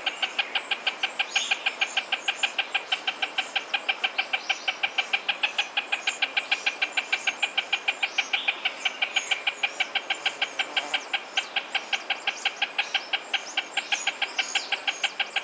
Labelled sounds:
Pinto's Spinetail (Synallaxis infuscata)
- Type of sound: aggressive call